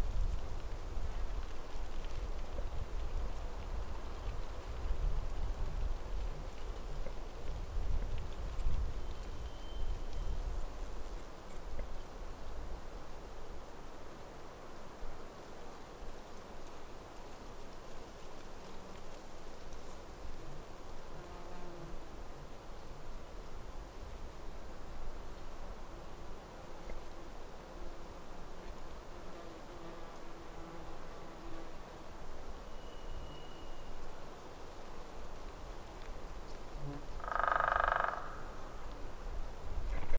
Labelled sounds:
Hairy Woodpecker (Leuconotopicus villosus)
- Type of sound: drumming